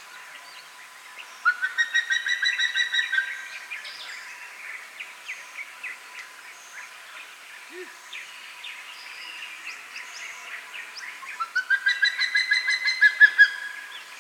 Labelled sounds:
Crowned Eagle (Stephanoaetus coronatus)
- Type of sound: call